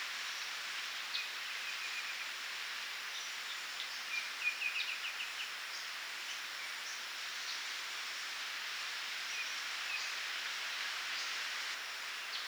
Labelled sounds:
Black-capped Becard (Pachyramphus marginatus)
- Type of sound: call, subsong
- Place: Rio Mococa, Caraguatatuba, São Paulo, Brazil
- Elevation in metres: 25
- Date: 1994-11-10 07:45